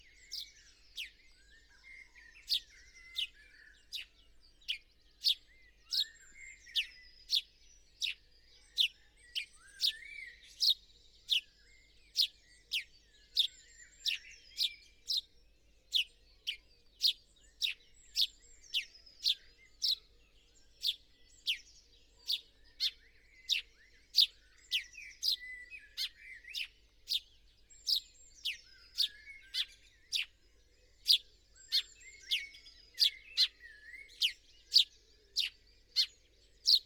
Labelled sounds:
House Sparrow (Passer domesticus)
- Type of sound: call
- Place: Ryedale District (near Helperthorpe), North Yorkshire, England, United Kingdom
- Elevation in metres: 80
- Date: 2017-04-14 05:40